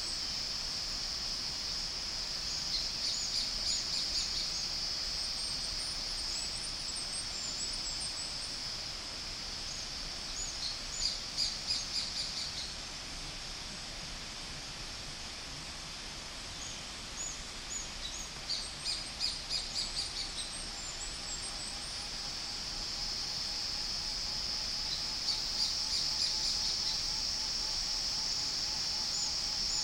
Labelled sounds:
Uniform Treehunter (Thripadectes ignobilis)
- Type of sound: song